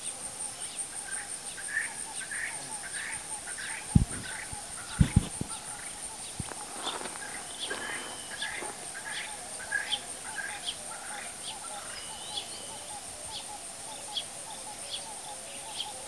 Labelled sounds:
Double-spurred Spurfowl (Pternistis bicalcaratus)
- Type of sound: song
- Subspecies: bicalcaratus
- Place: Mole National Park, Ghana
- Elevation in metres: 150
- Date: 2021-11-02 16:00